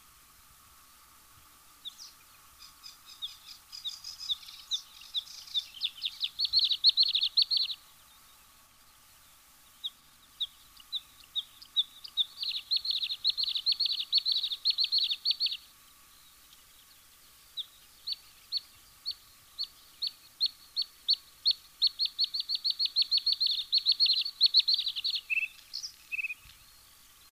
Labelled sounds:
Bluethroat (Luscinia svecica)
- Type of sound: song